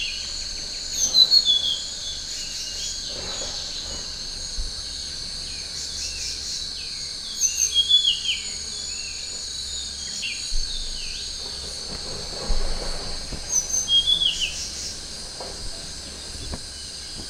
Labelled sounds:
Hainan Blue Flycatcher (Cyornis hainanus)
- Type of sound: song